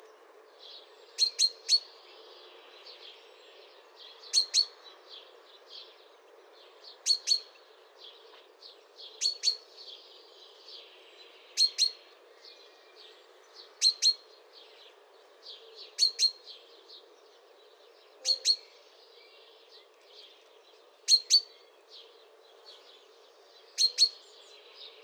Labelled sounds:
Common Chaffinch (Fringilla coelebs)
- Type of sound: call
- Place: Feuguerolles-Bully (Feuguerolles bourg), Calvados, Normandie, France
- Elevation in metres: 60
- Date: 2024-04-14 15:38